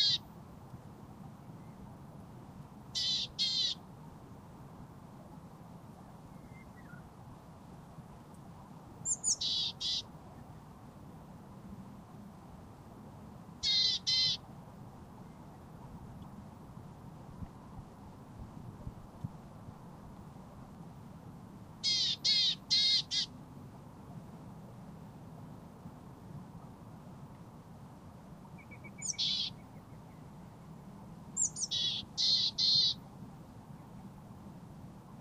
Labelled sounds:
Willow Tit (Poecile montanus)
- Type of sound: call